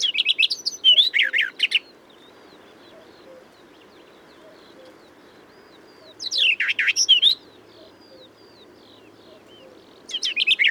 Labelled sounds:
Barred Warbler (Curruca nisoria)
- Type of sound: song